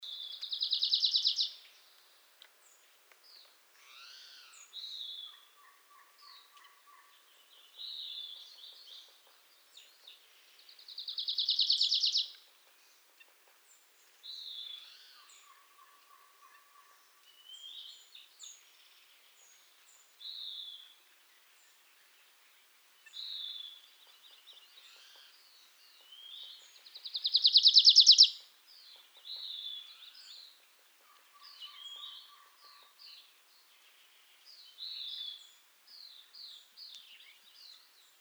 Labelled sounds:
Grace's Warbler (Setophaga graciae)
- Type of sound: call, song
- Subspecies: graciae
- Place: South Fork Cave Creek Canyon, Chiricahua Mountains, Cochise County, Arizona, United States
- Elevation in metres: 1600
- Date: 2016-05-28 05:56
- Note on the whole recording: singing from 20m near the top of a tall conifer; a few calls near the end; Individual No 2 recorded today